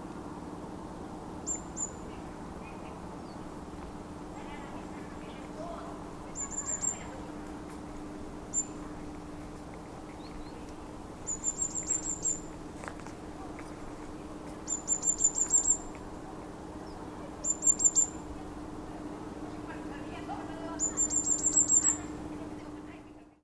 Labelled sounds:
Common Firecrest (Regulus ignicapilla)
- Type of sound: call